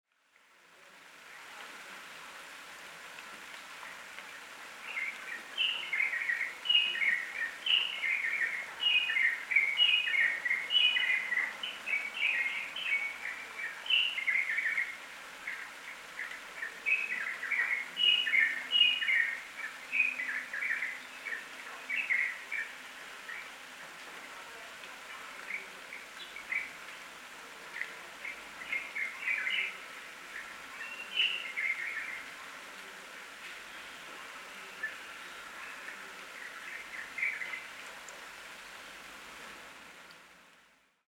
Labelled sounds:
Light-vented Bulbul (Pycnonotus sinensis)
- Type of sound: song
- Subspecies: sinensis
- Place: Tianlin Community, Shanghai, China
- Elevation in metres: 10
- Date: 2022-05-13 12:30
- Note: Sony PCM-D10 song in rain